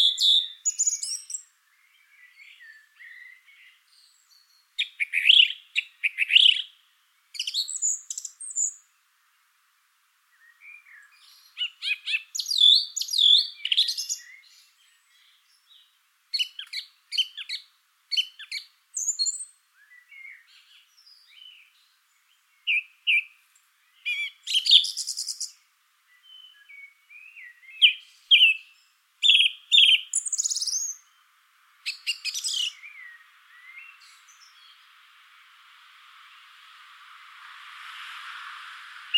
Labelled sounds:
Song Thrush (Turdus philomelos)
- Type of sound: song